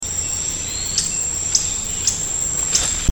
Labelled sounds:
Slate-colored Grosbeak (Saltator grossus)
- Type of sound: call
- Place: Ecuador Humedal del Yalare, Esmeraldas, Ecuador
- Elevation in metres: 50
- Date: 2008-08-25 9:30